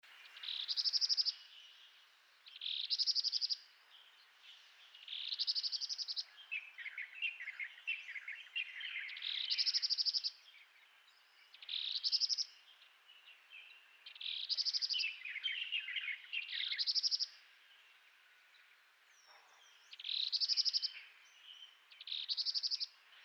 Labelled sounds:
Vinous-throated Parrotbill (Sinosuthora webbiana)
- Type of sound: call
- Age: adult
- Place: Luojing Water Conservation Forest, Shanghai, China
- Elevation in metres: 0
- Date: 2023-04-22 05:35